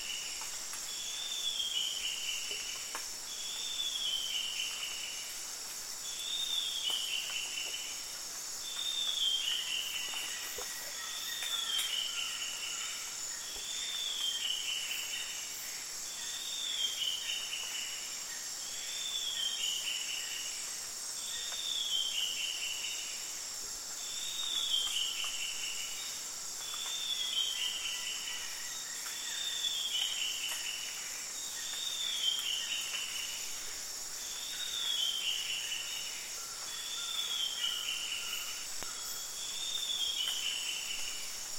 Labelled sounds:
Black-tailed Leaftosser (Sclerurus caudacutus)
- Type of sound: alarm call